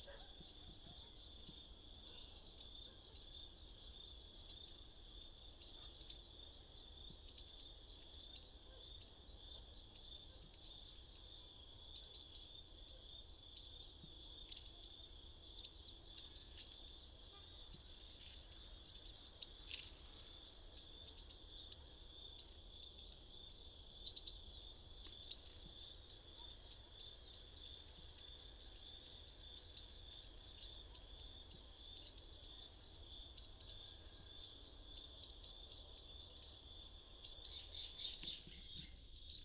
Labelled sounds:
American Bushtit (Psaltriparus minimus)
- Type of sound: call
- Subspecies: melanotis
- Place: San Agustín Etla, Oaxaca, Mexico
- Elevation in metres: 1800
- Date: 2020-07-18 09:00
- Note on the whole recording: wildtronics mono amplified, tascam DR05 audacity normalized -10db, aufilter. oak forest